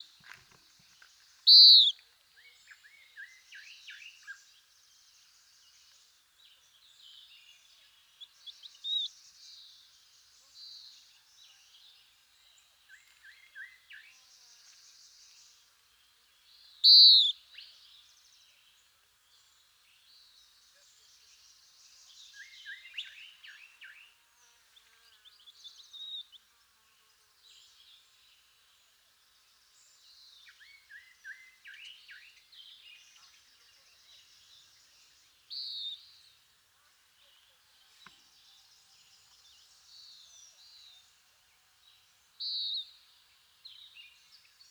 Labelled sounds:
Western Wood Pewee (Contopus sordidulus)
- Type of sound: call, song
- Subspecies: sordidulus
- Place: San Pablo Etla, Oaxaca, Mexico
- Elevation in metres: 1700
- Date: 2021-04-18 08:00